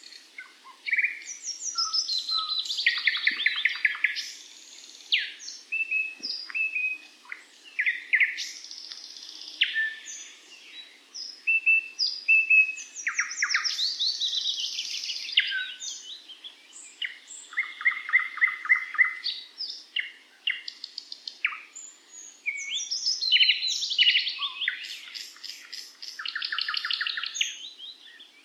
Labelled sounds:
Thrush Nightingale (Luscinia luscinia)
- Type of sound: song